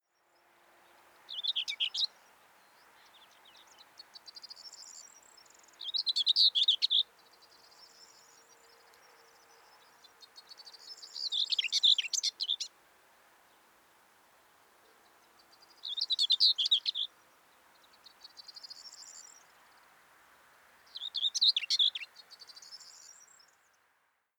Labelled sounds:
Whinchat (Saxicola rubetra)
- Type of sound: song
- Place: Tychy, Tychy, śląskie, Poland
- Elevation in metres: 280
- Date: 2020-05-14 19:32